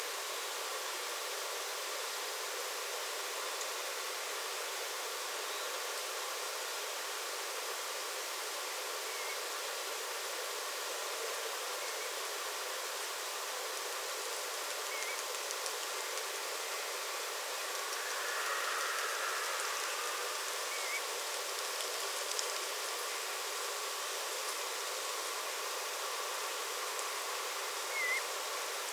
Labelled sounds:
Common Ringed Plover (Charadrius hiaticula)
- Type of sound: nocturnal flight call
- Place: Montpellier, Hérault, Languedoc-Roussillon, France
- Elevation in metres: 50
- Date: 2020-05-09 03:35